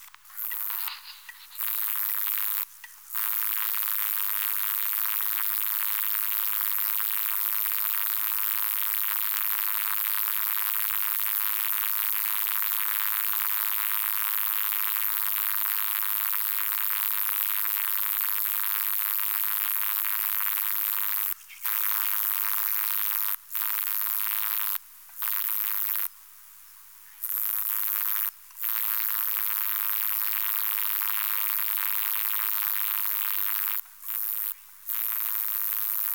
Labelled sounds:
Roesel’s Bush-cricket (Roeseliana roeselii)
- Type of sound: calling song
- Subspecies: roeselii
- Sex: male
- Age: adult
- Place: Selenge Aimag, Züünkharaa, Tal ca. 20 km ostnordost. (D)Züünkharaa, Mongolia
- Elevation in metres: 1050
- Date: 1997-08-19 17:35
- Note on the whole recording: Filename: mero9701.wav; light: in sunlight; tape no.: S97/1